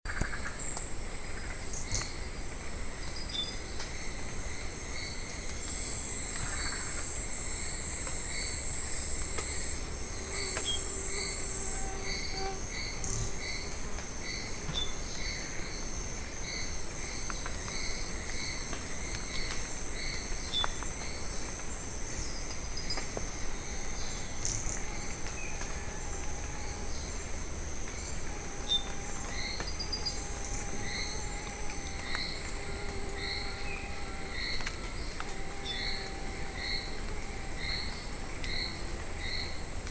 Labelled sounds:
Fiery-capped Manakin (Machaeropterus pyrocephalus)
- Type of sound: song
- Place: Bacia 125, Santarém, PA, Brazil
- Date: 2011-02-07 08:45